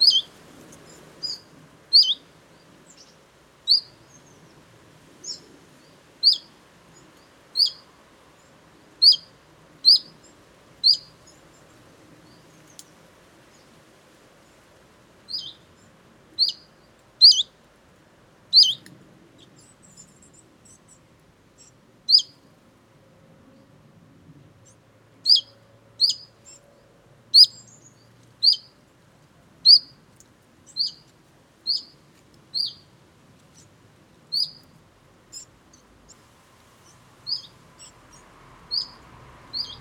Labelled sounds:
Common Chiffchaff (Phylloscopus collybita)